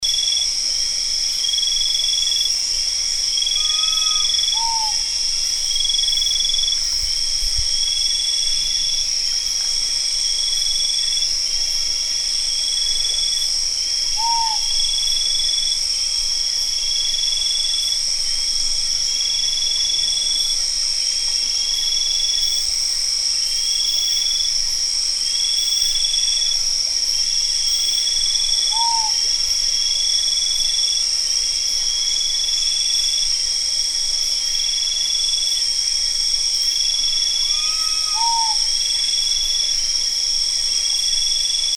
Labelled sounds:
Reddish Scops Owl (Otus rufescens)
- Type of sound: song
- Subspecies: malayensis
- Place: Ulu Mudah, Kedah (nr Earth Lodge), Malaysia
- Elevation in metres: 120
- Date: 2011-11-12 20:00